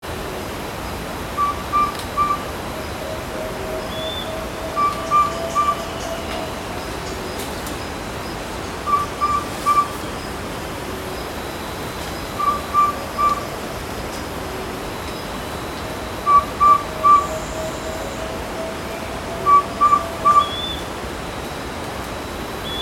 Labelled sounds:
Subtropical Pygmy Owl (Glaucidium parkeri)
- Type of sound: song
- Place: Pico relampagos, Reserva La Cristalina, Pimonte Cauca, Colombia
- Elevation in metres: 1300
- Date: 2022-04-17 07:02